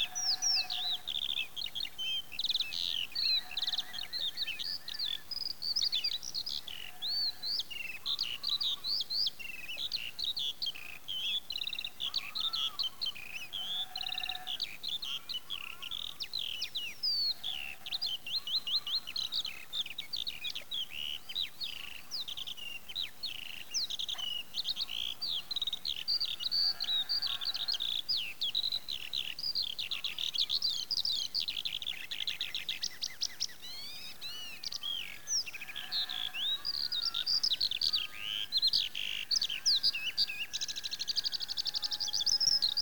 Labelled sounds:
Eurasian Skylark (Alauda arvensis)
- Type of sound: dawn song